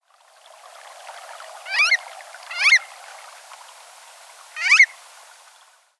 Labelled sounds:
Andean Flicker (Colaptes rupicola)
- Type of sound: alarm call, call, contact call
- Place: Parinacota, XV Region, Chile
- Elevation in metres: 4400
- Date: 2019-08-03 08:00